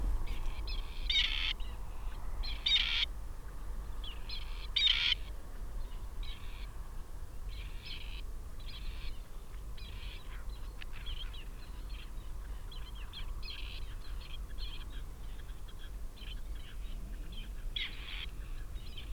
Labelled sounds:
Grey Partridge (Perdix perdix)
- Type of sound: call, flight call
- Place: Ryedale District (near Helperthorpe), North Yorkshire, England, United Kingdom
- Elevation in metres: 80
- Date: 2012-01-15 07:11
- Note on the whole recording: Grey partridge call ... not filtered ... parabolic ... background noise